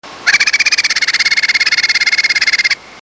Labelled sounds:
Andean Flicker (Colaptes rupicola)
- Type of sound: 'song' - territorial call
- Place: Tambomachay - near Cusco city, Peru
- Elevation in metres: 3725